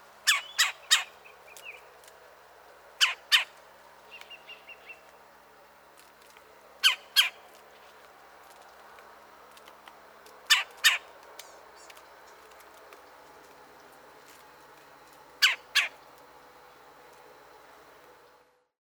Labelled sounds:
Red-bellied Woodpecker (Melanerpes carolinus)
- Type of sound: call